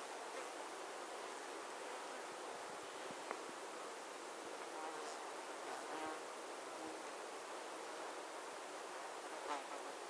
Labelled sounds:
Eurasian Pygmy Owl (Glaucidium passerinum)
- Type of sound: call